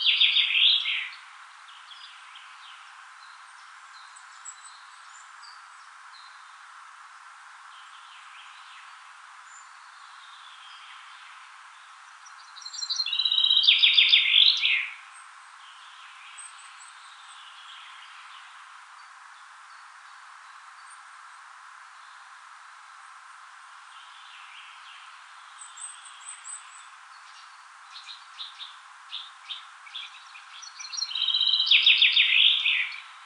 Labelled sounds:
Common Chaffinch (Fringilla coelebs)
- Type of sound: song